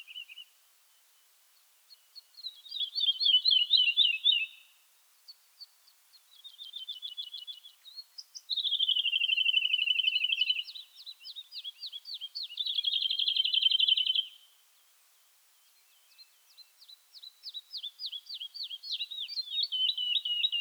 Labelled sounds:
Woodlark (Lullula arborea)
- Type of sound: song